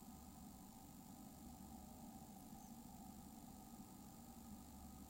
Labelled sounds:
Tree Pipit (Anthus trivialis)
- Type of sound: call, flight call
- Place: Lelystad, Lelystad, Flevoland, Netherlands
- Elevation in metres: 0
- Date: 2018-09-01 05:43
- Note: Spotted flycatcher? Sono between 6 and 7 kHz with a slight curve down